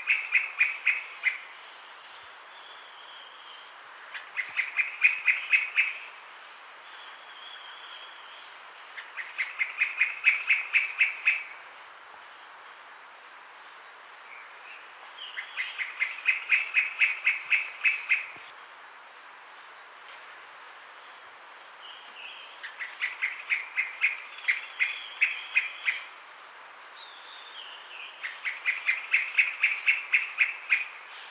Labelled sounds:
White-collared Foliage-gleaner (Anabazenops fuscus)
- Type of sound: song